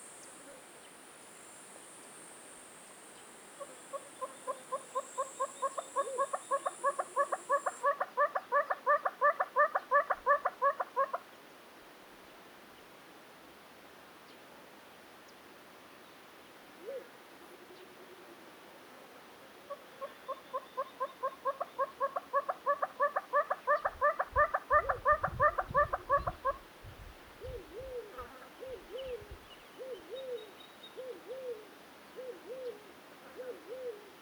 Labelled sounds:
Northern Red-billed Hornbill (Tockus erythrorhynchus)
- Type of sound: song